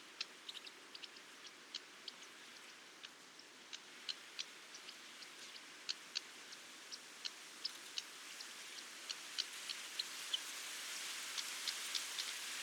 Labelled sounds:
Black-browed Reed Warbler (Acrocephalus bistrigiceps)
- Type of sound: subsong